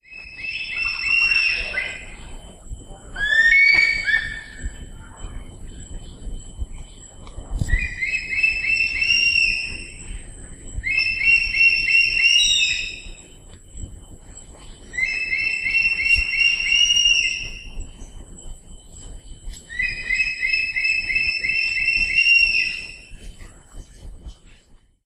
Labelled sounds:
Changeable Hawk-Eagle (Nisaetus cirrhatus)
- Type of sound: call
- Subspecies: limnaeetus
- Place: Central Catchment Nature Reserve, Singapore
- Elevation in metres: 60
- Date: 2012-10-20 10:00